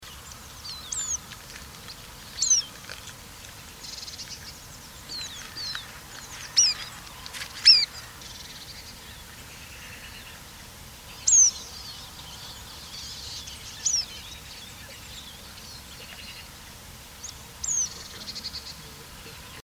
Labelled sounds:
Red-throated Pipit (Anthus cervinus)
- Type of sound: flight call
- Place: Nyköping Municipality, Södermanlands län, Sweden
- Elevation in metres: 0
- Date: 2021-10-09 09:25